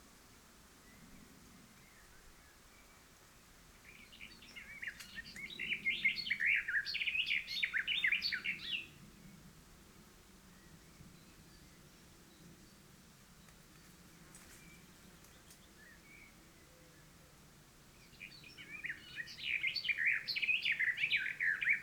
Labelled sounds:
Garden Warbler (Sylvia borin)